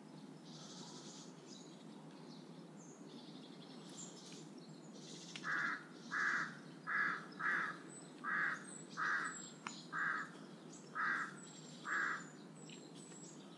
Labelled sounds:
Carrion Crow (Corvus corone)